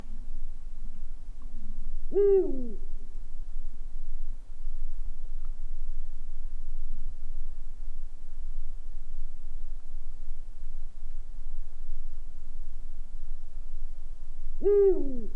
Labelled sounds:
Eurasian Eagle-Owl (Bubo bubo)
- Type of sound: song
- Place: Gmina Szczawnica (near Szczawnica), nowotarski, małopolskie, Poland
- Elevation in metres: 550
- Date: 2018-03-21 04:00